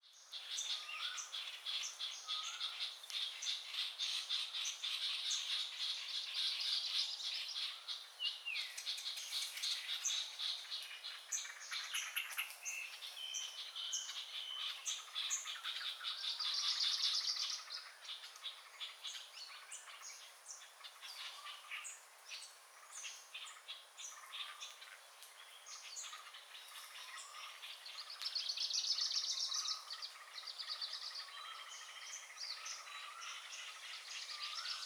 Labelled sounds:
Streak-eared Bulbul (Pycnonotus conradi)
- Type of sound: call
- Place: Ko Naka Yai, Pa Klok, Thalang District, Phuket, Thailand
- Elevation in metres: 10
- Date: 2022-03-29 08:30